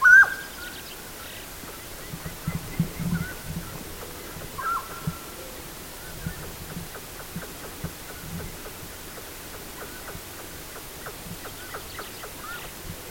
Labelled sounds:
Mountain Quail (Oreortyx pictus)
- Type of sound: call